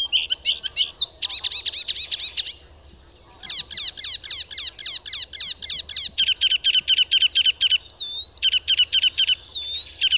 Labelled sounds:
Icterine Warbler (Hippolais icterina)
- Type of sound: song